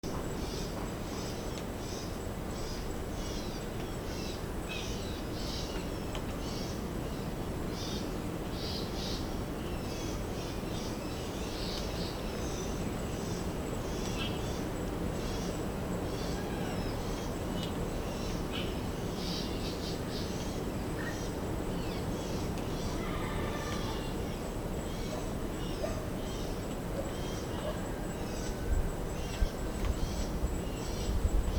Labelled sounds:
Rimatara Reed Warbler (Acrocephalus rimitarae)
- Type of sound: begging call, call, calls, begging calls
- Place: Amaru, Rimatara, French Polynesia, France
- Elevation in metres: 10
- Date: 2011-02-16 14:00